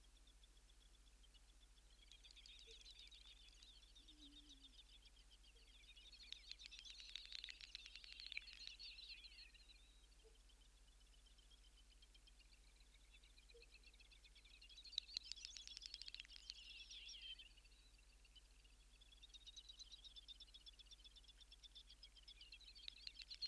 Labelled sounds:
Great Snipe (Gallinago media)